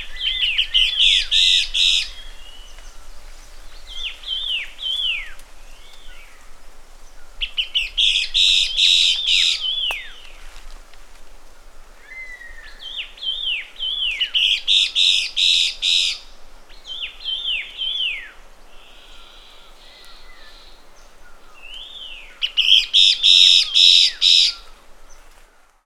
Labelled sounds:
Scaly Laughingthrush (Trochalopteron subunicolor)